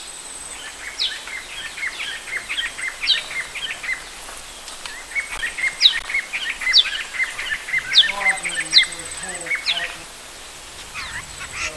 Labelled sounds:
Grey Friarbird (Philemon kisserensis)
- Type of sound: call, song
- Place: Leti Moa Lakor, Maluku Barat Daya, Maluku, Indonesia
- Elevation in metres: 90
- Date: 2014-10-14 16:00